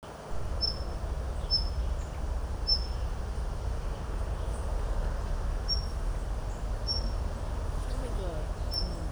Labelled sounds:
Daurian Redstart (Phoenicurus auroreus)
- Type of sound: call
- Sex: male
- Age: adult
- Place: Shanghai, Shanghai, China
- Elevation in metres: 0
- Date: 2022-12-05 11:18